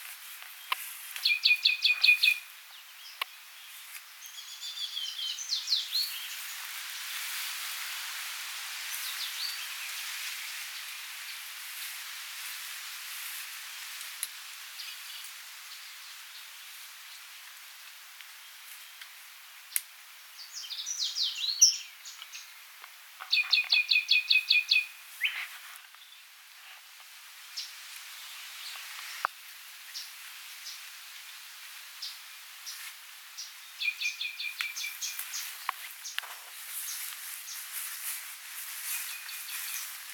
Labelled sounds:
Medium Tree Finch (Camarhynchus pauper)
- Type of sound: call
- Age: adult
- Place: Isla Santa María (Floreana) (Cab. en Pto. Velasco Ibarra) (near Puerto Velazco Ibarra), San Cristobal, Islas Galápagos, Ecuador
- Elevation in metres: 380
- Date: 2023-06-21 08:00
- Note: Three vocalizations from single individual perched in nearby tree above 5 meters above ground. Calls are 6 to 8 rapid notes, with three calls on this recordings. There is another unidentified bird calling in the background. Recording was made on the grounds of the giant tortoise sanctuary